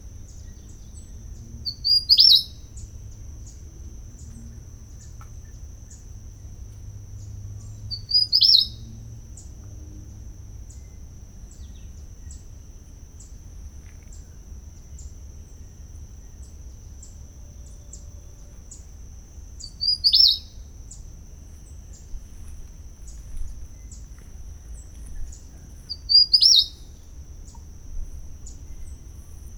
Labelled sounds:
Isthmian Wren (Cantorchilus elutus)
- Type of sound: song